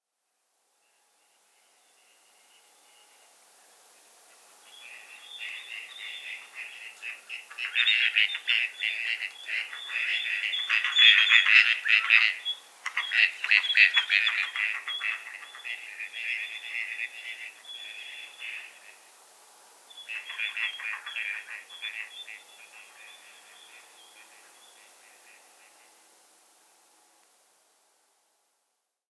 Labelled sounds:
Gadwall (Mareca strepera)
- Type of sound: flight call, nocturnal flight call
- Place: Ida Gerhard, Netherlands
- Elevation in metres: 10
- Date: 2021-09-06 02:38